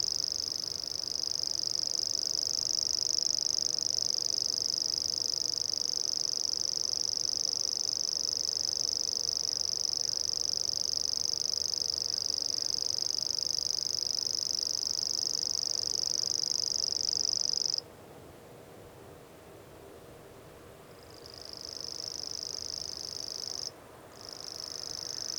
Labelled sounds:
Common Grasshopper Warbler (Locustella naevia)
- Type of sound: song